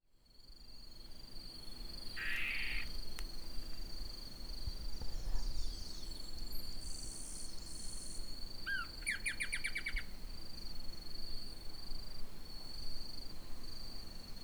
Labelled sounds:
Blackish Antbird (Cercomacroides nigrescens)
- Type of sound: call, song
- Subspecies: aequatorialis
- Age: adult
- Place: Cóndor Mirador road, El Pangui, Zamora Chinchipe, Ecuador
- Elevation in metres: 1500
- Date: 2019-09-05 07:30